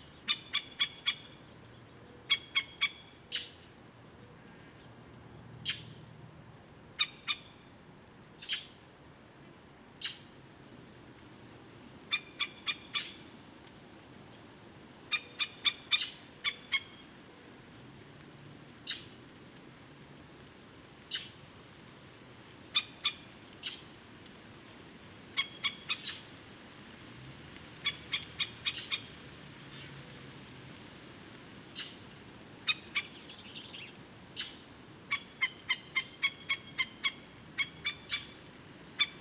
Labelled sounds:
Golden-fronted Woodpecker (Melanerpes aurifrons)
- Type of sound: call